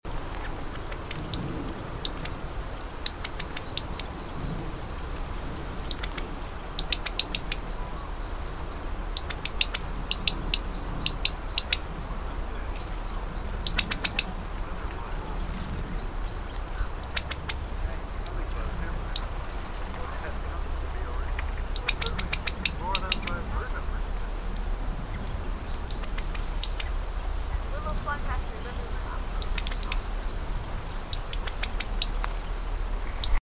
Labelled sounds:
California Quail (Callipepla californica)
- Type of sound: call
- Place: Rocky Point Bird Observatory, Metchosin, Vancouver Island, BC, Canada
- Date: 2012-08-06 12:47